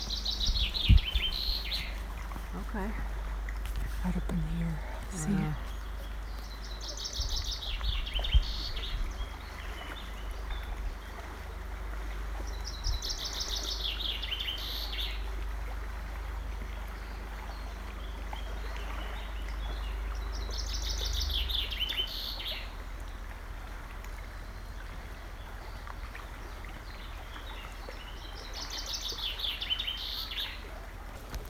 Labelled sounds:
Common Chaffinch (Fringilla coelebs)
- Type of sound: song
- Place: Glendalough Park, Wicklow, Ireland
- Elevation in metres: 140
- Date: 2019-05-31 12:30